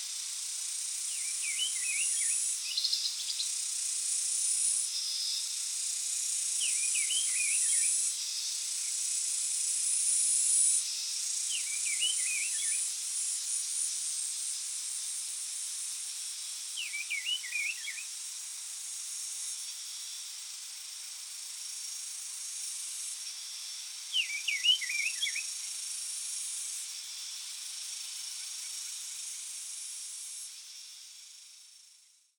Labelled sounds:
Black-browed Fulvetta (Alcippe grotei)
- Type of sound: song